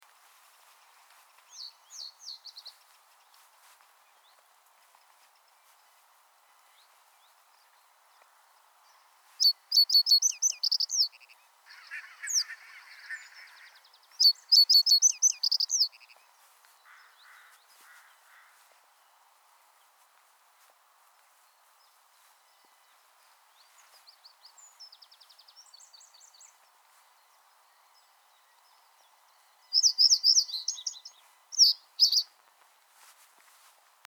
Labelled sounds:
Common Reed Bunting (Emberiza schoeniclus)
- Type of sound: song
- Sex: male
- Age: adult
- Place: Vichte, Belgium
- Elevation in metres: 20
- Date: 2023-03-29 10:45
- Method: in the hand
- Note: High Pass filter